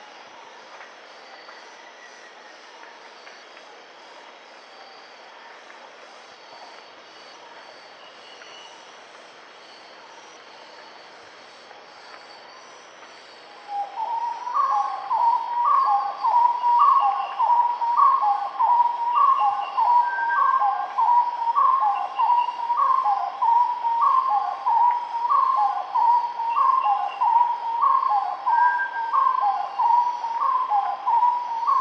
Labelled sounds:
Starred Wood Quail (Odontophorus stellatus)
- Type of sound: duet